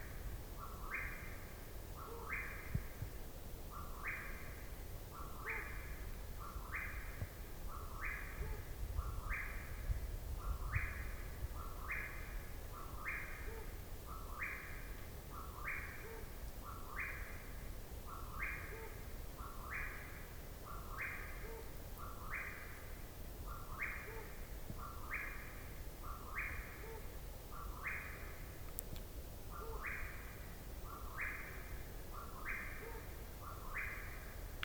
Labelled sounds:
Flammulated Owl (Psiloscops flammeolus)
- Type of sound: song